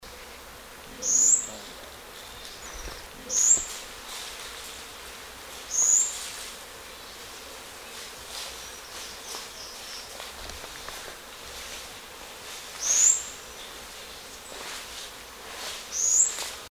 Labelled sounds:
Yellow-olive Flatbill (Tolmomyias sulphurescens)
- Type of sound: call
- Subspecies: cinereiceps
- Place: La Ensenada, Costa Rica
- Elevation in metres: 10
- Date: 2014-01-17 09:30